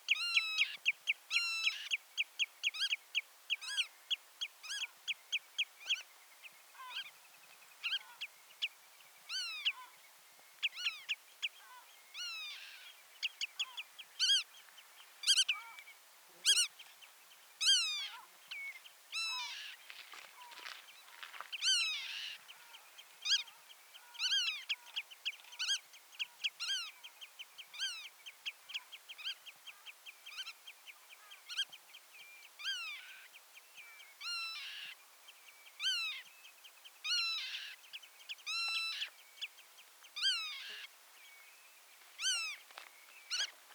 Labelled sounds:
Black-tailed Godwit (Limosa limosa)